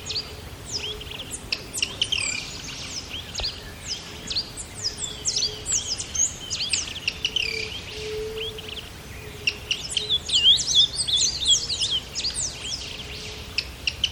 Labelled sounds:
Pearly-vented Tody-Tyrant (Hemitriccus margaritaceiventer)
- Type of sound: song